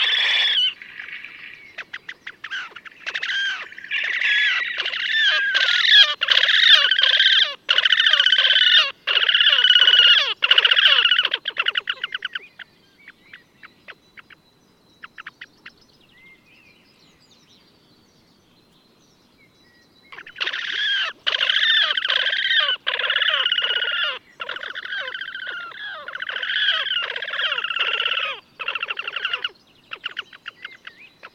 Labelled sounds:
Horned Grebe (Podiceps auritus)
- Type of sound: call